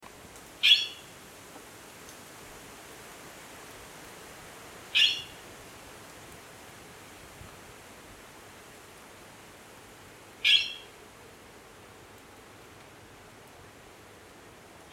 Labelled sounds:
Palawan Peacock-Pheasant (Polyplectron napoleonis)
- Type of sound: call
- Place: Puerto Princesa, Palawan, MIMAROPA, Philippines
- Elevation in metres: 10
- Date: 2019-11-07 10:30